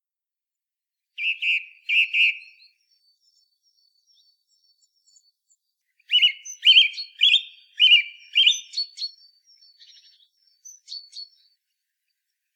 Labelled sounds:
Song Thrush (Turdus philomelos)
- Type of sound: song
- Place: Essen-Fischlaken, Ruhrgebiet, Nordrhein-Westfalen, Germany
- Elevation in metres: 130
- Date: 2016-03-09 18:30